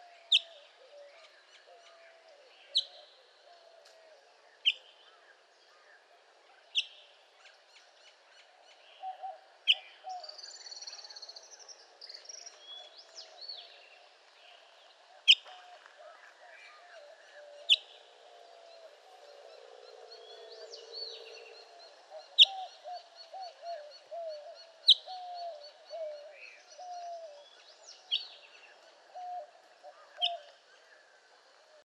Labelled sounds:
Streak-backed Oriole (Icterus pustulatus)
- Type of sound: call